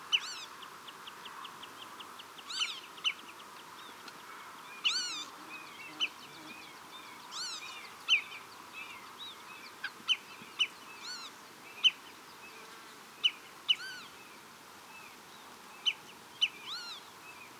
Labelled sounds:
Northern Lapwing (Vanellus vanellus)
- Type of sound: call
- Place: Yakutsk, Gorod Yakutsk, Sakha (Yakutiya) Republits, Russian Federation
- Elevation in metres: 120
- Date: 2017-07-02 13:30
- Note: Recording modified with high pass filter (1400Hz, 6dB) with Audacity